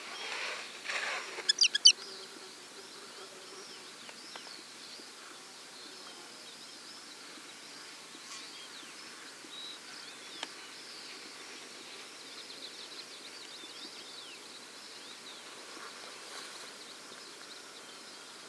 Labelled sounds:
Eurasian Hobby (Falco subbuteo)
- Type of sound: call, flight call
- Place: Kabansky District, Buryatia, Russian Federation
- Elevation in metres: 480
- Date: 2019-06-23 13:00